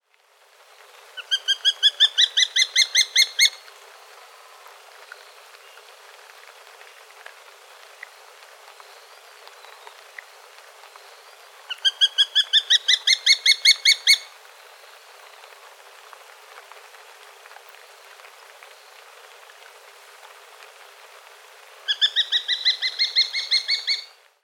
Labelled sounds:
Ovambo Sparrowhawk (Accipiter ovampensis)
- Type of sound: call
- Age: adult
- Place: City of Matlosana (near Klerksdorp), Southern DC, North West, South Africa
- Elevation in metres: 1400
- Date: 2021-01-05 06:30
- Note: Calling from large stand of exotic Bluegums